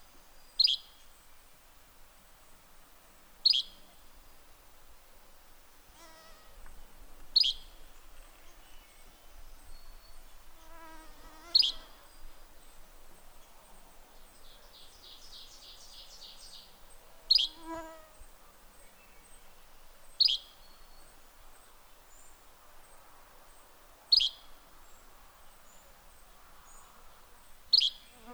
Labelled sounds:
Yellow-bellied Flycatcher (Empidonax flaviventris)
- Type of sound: song